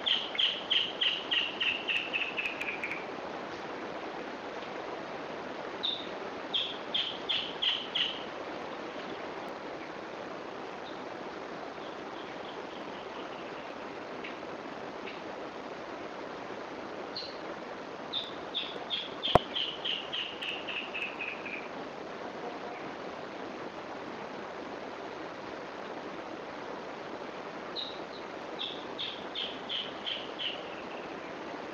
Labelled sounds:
Mangrove Kingfisher (Halcyon senegaloides)
- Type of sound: call